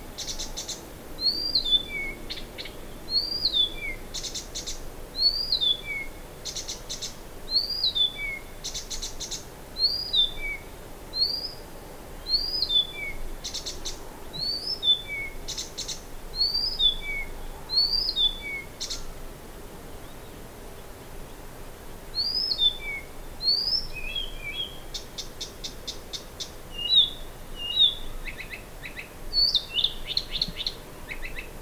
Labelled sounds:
Blyth's Reed Warbler (Acrocephalus dumetorum)
- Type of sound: song